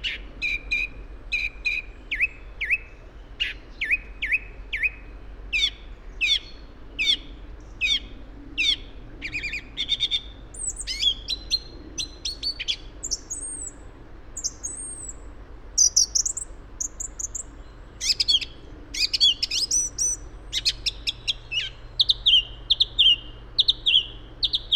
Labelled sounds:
Song Thrush (Turdus philomelos)
- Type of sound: song